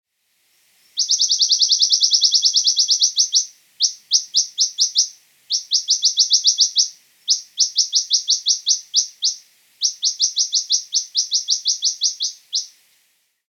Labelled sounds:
Chinese Leaf Warbler (Phylloscopus yunnanensis)
- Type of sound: call
- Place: Laoyugou, Beijing, Beijing Shi, China
- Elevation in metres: 1100
- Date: 2019-07-14 06:30